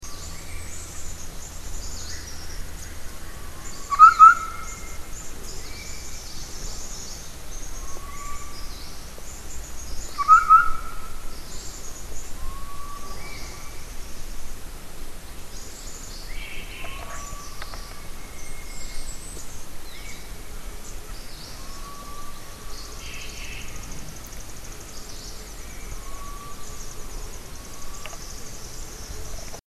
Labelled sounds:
Streak-breasted Scimitar Babbler (Pomatorhinus ruficollis)
- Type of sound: song
- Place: Namling, Bhutan
- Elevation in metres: 2000
- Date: 2011-07-04 8:00